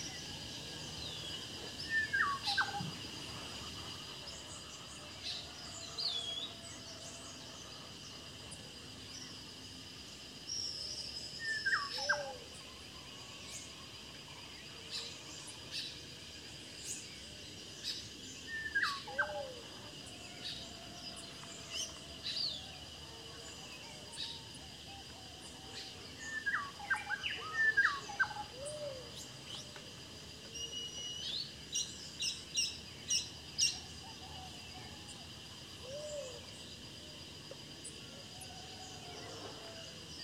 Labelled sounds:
Yellow-tufted Dacnis (Dacnis egregia)